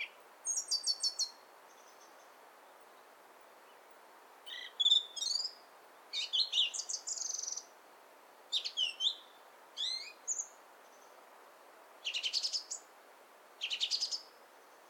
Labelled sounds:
Song Thrush (Turdus philomelos)
- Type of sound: song